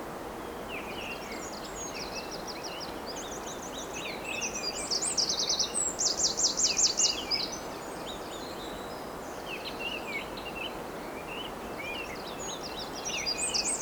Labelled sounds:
Eurasian Wren (Troglodytes troglodytes)
- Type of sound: song